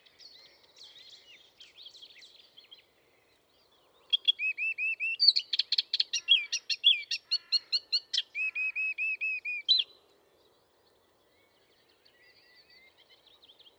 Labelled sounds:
Moustached Warbler (Acrocephalus melanopogon)
- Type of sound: song